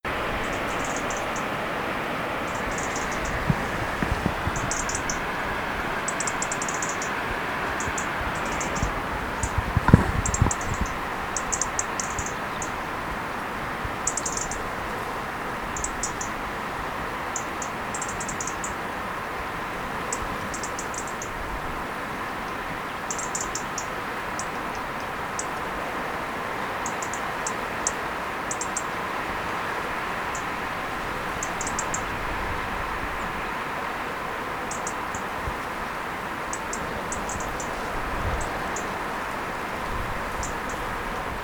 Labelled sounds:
European Robin (Erithacus rubecula)
- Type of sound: call
- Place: Gedser Odde, Gedser Point, most southern point of Scandinavia, Denmark
- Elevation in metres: 8
- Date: 2010-04-10 13:47
- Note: The northward migration of European robins is on - here a few calling while resting. Volume increase applied